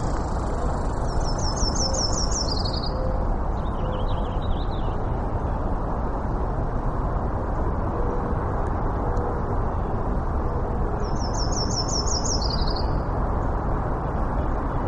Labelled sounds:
Myrtle Warbler (Setophaga coronata)
- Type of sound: song